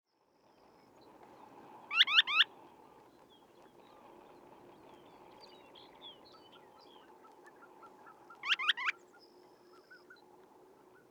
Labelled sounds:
Semipalmated Sandpiper (Calidris pusilla)
- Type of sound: alarm call
- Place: Barrow, North Slope Borough, Alaska, United States
- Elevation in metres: 0
- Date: 2017-06-11 04:01